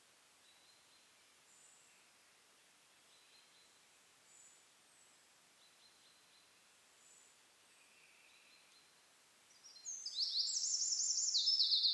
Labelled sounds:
Eurasian Wren (Troglodytes troglodytes)
- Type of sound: song